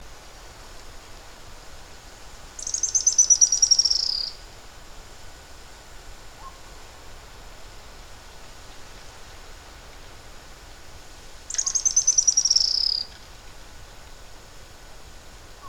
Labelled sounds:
Araucaria Tit-Spinetail (Leptasthenura setaria)
- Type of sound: song
- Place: Aparados da Serra, Rio Grande do Sul, Brazil
- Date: 2005-08-05 16:30
- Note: ID certainty 100%. (Archiv. tape 381 side A track 8 seq. A)